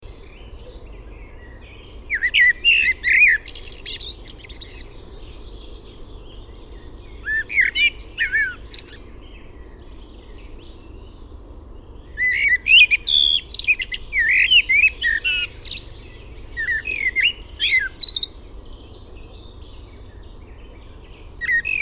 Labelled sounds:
Common Blackbird (Turdus merula)
- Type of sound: song
- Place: Årike fyris (near Uppsala), Uppsala, Uppsala län, Sweden
- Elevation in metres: 0
- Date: 2019-05-28 19:00